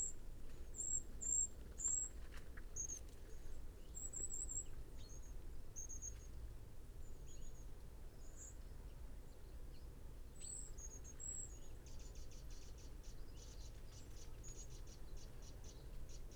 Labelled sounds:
Eurasian Treecreeper (Certhia familiaris)
- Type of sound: call
- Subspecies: britannica
- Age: adult
- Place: Ryedale District (near West Lutton), North Yorkshire, England, United Kingdom
- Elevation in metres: 100
- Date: 2022-09-24 07:41
- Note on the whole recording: Treecreeper call ... not edited ... background noise